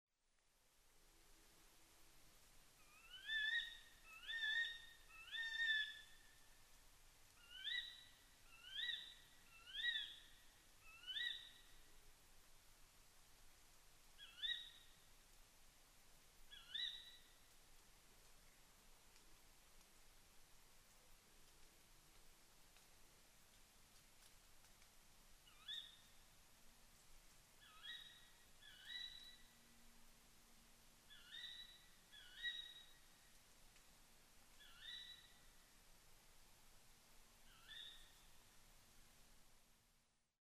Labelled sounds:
Tawny Owl (Strix aluco)
- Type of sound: call
- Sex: female
- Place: Akcja Siemianowka Bird Ringing Station (near Siemianowka), Podlaskie Voivodeship, Poland
- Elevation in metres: 150
- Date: 2020-09-24 22:00